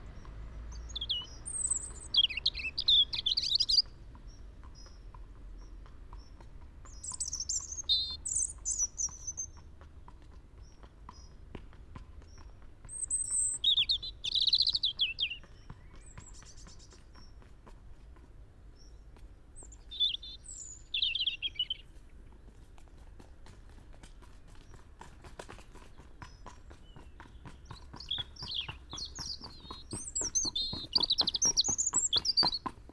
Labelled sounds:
European Robin (Erithacus rubecula)
- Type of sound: song
- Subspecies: melophilus
- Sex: male
- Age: adult
- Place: Ryedale District (near Helperthorpe), North Yorkshire, England, United Kingdom
- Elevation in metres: 80
- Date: 2020-01-28 06:36
- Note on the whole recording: Robin song ... parabolic ... not filtered ... background noise ... and a horse person riding by